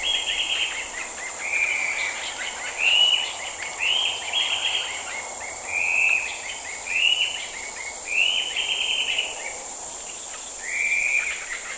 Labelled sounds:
White-breasted Mesite (Mesitornis variegatus)
- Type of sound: song